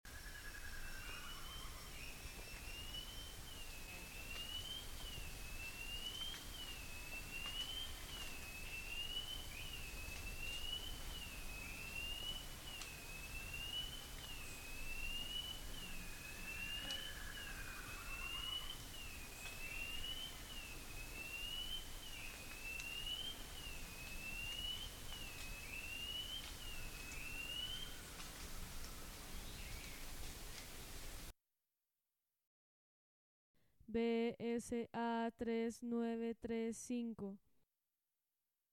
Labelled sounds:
Banded Antbird (Dichrozona cincta)
- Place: PNN Chiribiquete, mesay Alto, Colombia
- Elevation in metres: 350
- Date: 2000-01-01